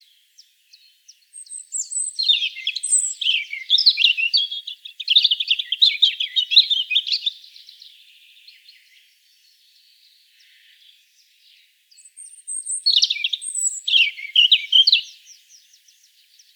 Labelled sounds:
European Robin (Erithacus rubecula)
- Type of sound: song
- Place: Augsburg - Siebentischwald - Mondschein Geräumt, Germany
- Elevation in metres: 500
- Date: 2013-07-02 08:00